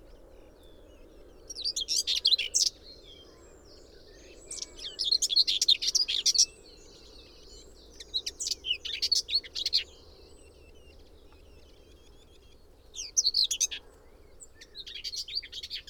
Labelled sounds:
Common Whitethroat (Curruca communis)
- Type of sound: song